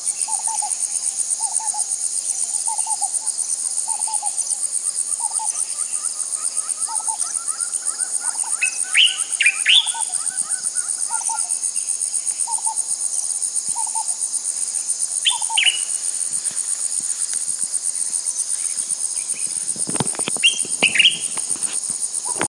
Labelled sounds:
Vinaceous Dove (Streptopelia vinacea)
- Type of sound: song